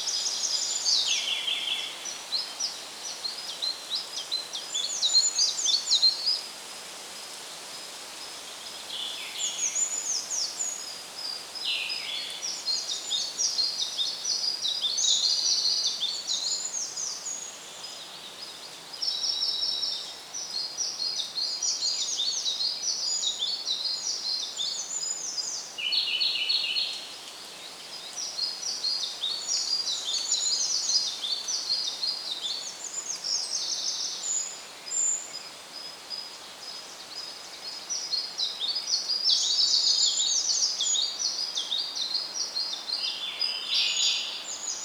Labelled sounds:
Common Chiffchaff (Phylloscopus collybita)
- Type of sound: song